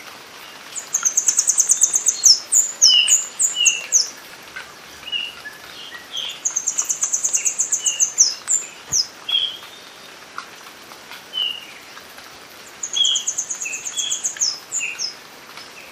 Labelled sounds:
Guira Tanager (Hemithraupis guira)
- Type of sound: song
- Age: adult
- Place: Santa Rita do Novo Destino, Goiás, Chácara Jayrson, Brazil
- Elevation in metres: 500
- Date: 2020-01-23 6:22